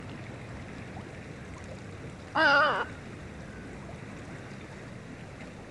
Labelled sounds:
Little Egret (Egretta garzetta)
- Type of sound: flight call, long call
- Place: Derrynafinnia, County Cork, Ireland
- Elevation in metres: 0
- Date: 2022-10-11 07:30